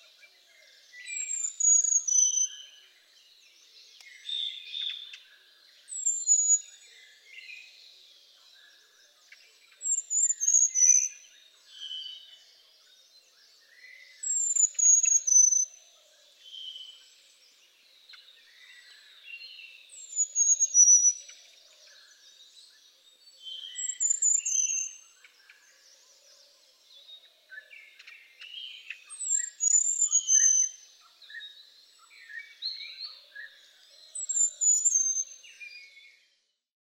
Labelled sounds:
Small Niltava (Niltava macgrigoriae)
- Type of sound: song